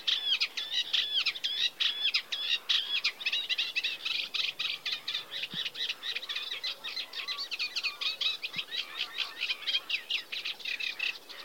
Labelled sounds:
Eurasian Reed Warbler (Acrocephalus scirpaceus)
- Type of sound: song